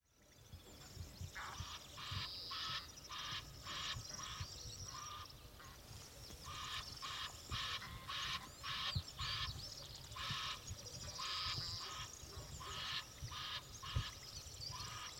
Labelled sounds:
Egyptian Goose (Alopochen aegyptiaca)
- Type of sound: call, flight call
- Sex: female, male
- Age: adult
- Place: Seda (near Cabeço de Vide), Alter do Chão, Portalegre, Portugal
- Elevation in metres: 200
- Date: 2021-04-17 08:00